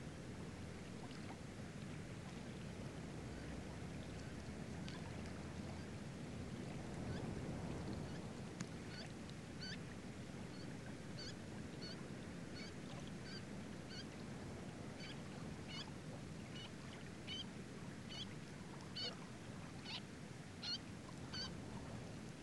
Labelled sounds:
Common Snipe (Gallinago gallinago)
- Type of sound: nocturnal flight call
- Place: Derrynafinnia, County Cork, Ireland
- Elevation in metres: 0
- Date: 2022-05-03 02:00